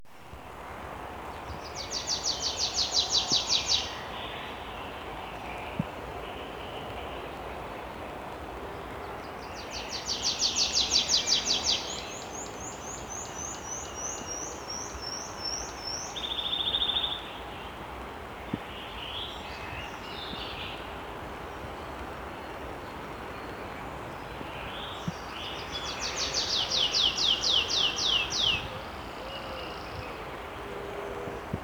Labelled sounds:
Tree Pipit (Anthus trivialis)
- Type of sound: song
- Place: Karower Teiche, Berlin, Germany
- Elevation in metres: 50
- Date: 2018-06-03 07:30